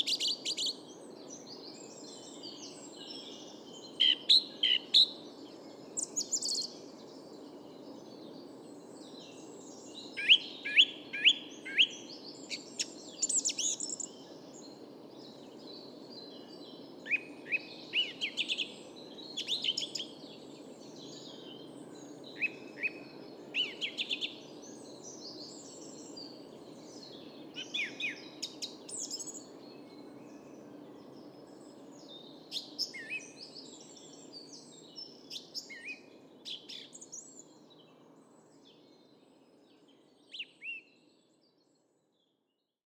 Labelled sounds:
Song Thrush (Turdus philomelos)
- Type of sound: song